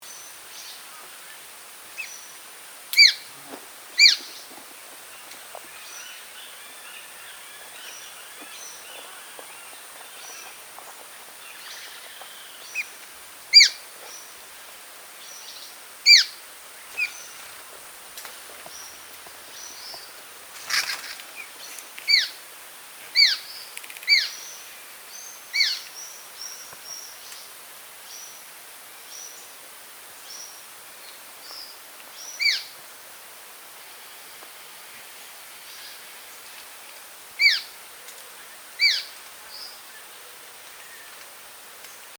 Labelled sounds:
Silvery-flanked Antwren (Myrmotherula luctuosa)
- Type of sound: call
- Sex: female
- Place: Reserva Ecológica de Guapi Açu (REGUA), RJ, Brazil
- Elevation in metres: 30
- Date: 2017-09-08 06:00
- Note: About 10ft away in low early successional forest on edge of wetland